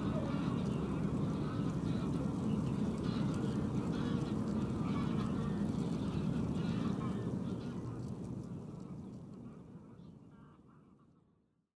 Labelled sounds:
Greylag Goose (Anser anser)